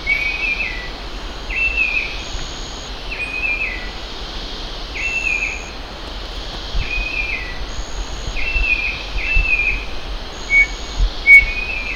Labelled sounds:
Stripe-breasted Wren (Cantorchilus thoracicus)
- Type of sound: song